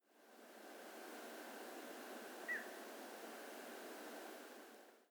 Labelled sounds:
Little Bittern (Ixobrychus minutus)
- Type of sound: flight call, nocturnal flight call
- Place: Tychy Hetmańska (near Tychy), Tychy, śląskie, Poland
- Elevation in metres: 260
- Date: 2020-06-19 02:29